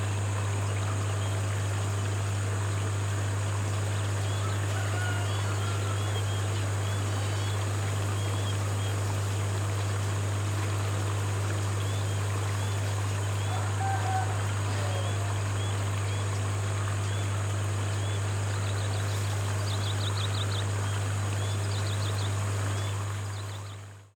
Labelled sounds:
Chestnut Munia (Lonchura atricapilla)
- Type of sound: call